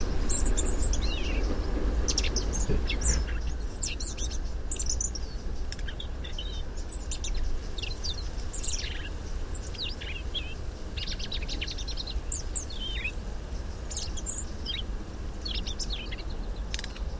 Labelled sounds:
European Robin (Erithacus rubecula)
- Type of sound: song
- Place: Valle du Gesvres entre pont de Massigné y Pont de Forges, La Chapelle-sur-Erdre, Loire-Atlantique, Pays de la Loire, France
- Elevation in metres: 10
- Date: 2016-10-11 09:30
- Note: wildtronics mono amplified DR05 Atypic song